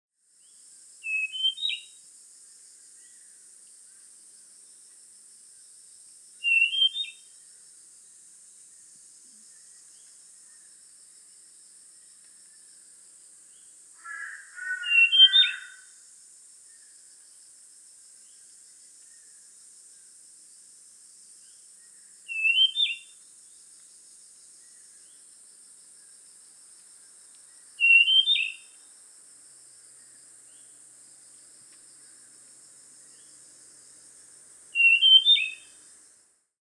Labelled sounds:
Ryukyu Flycatcher (Ficedula owstoni)
- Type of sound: song
- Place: Ishigaki-jima, central region, Japan
- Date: 2015-05-26 12:30